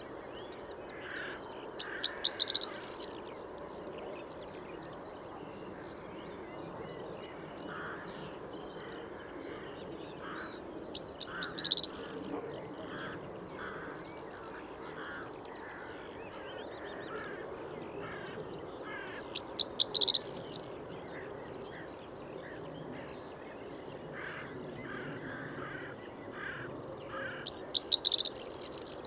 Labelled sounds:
Corn Bunting (Emberiza calandra)
- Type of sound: song